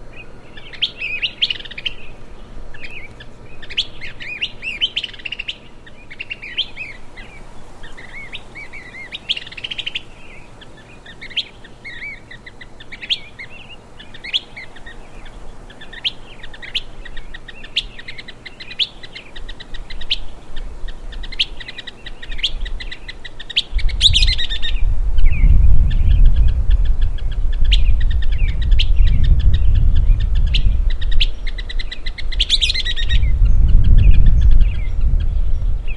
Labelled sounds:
Western Kingbird (Tyrannus verticalis)
- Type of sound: song